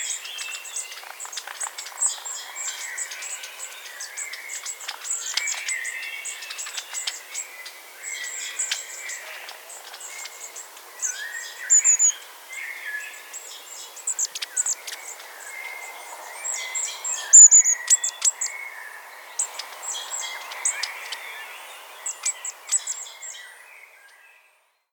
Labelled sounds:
Long-tailed Tit (Aegithalos caudatus)
- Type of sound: call